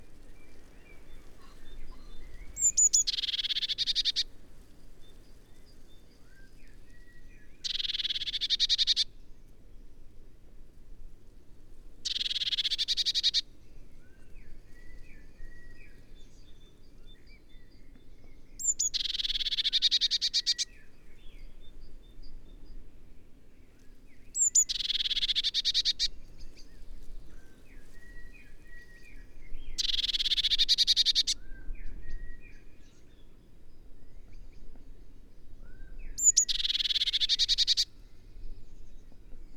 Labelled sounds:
Eurasian Blue Tit (Cyanistes caeruleus)
- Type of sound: call
- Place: Ryedale District (near Helperthorpe), North Yorkshire, England, United Kingdom
- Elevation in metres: 80
- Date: 2017-05-04 04:56